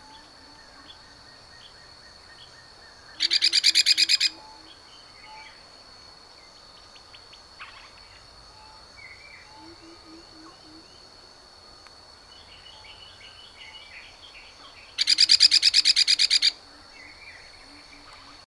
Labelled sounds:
Cardinal Woodpecker (Dendropicos fuscescens)